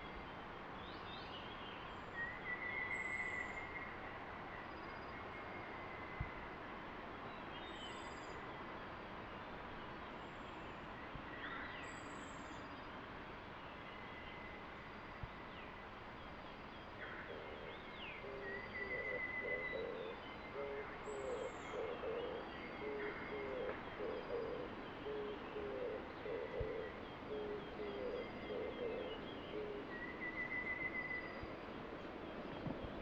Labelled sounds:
Oriental Turtle Dove (Streptopelia orientalis)
- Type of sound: song